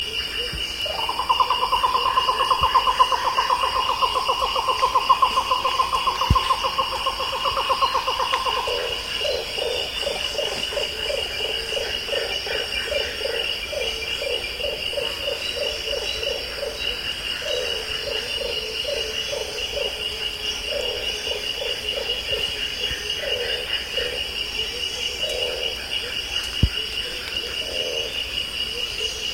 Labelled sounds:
Great Blue Turaco (Corythaeola cristata)
- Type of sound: song
- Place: Parc National d'Azagny, Ivory Coast
- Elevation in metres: 10
- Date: 2015-12-12 09:00